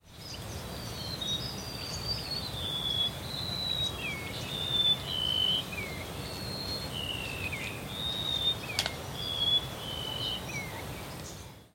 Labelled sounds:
Golden-bellied Gerygone (Gerygone sulphurea)
- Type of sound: song
- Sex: male
- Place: Pulau Dua NR, Kasemen (near Serang City), Kota Serang, Banten, Indonesia
- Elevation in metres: 10
- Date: 2015-02-21 11:00
- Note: Mangrove forest